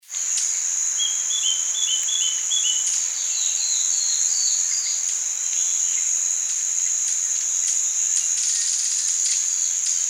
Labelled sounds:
Willis's Antbird (Cercomacroides laeta)
- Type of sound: song
- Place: Presidente Figueiredo. Lages Ecological Park, Brazil
- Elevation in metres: 120
- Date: 2001-07-05 06:10
- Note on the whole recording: Undergrowth beside road - first take natural, second after playback - male seen well - second bird present, presumably female